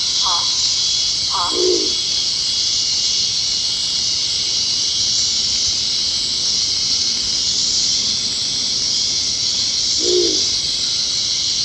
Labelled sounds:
Crested Owl (Lophostrix cristata)
- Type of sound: song